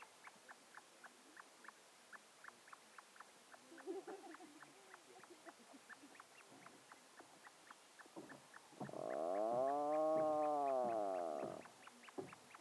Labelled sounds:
Atlantic Puffin (Fratercula arctica)